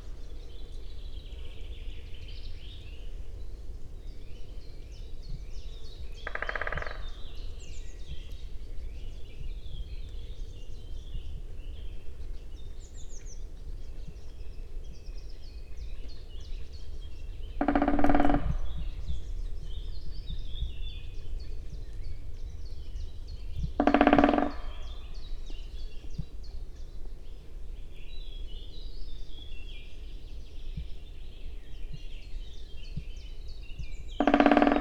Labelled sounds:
Great Spotted Woodpecker (Dendrocopos major)